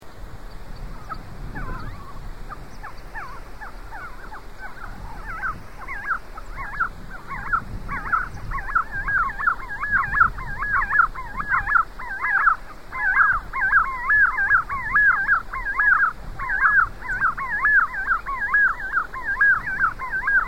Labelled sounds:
Puna Tinamou (Tinamotis pentlandii)
- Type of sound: Song
- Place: Campsite between Río Mulatos and Uyuni, Potosí, Bolivia
- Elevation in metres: 3800
- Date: 1994-04-12
- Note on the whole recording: No more than two birds, it seems. Early morning